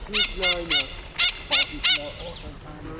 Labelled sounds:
White-eyed Parakeet (Psittacara leucophthalmus)
- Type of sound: flight call
- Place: La Escalera, Bolívar, Venezuela
- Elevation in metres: 1400
- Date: 2015-02-01 00:00